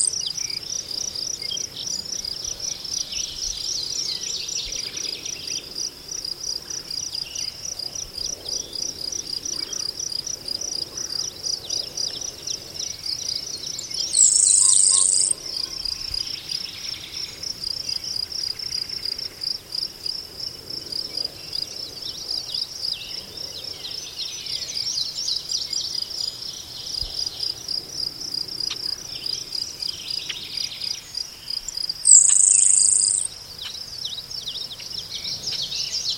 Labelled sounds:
Grasshopper Sparrow (Ammodramus savannarum)
- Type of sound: song